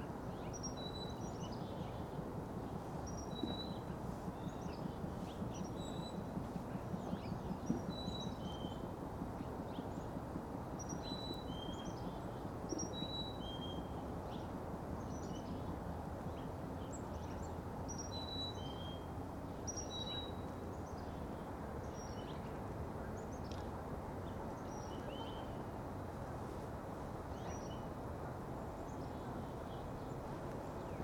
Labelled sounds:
Black-capped Chickadee (Poecile atricapillus)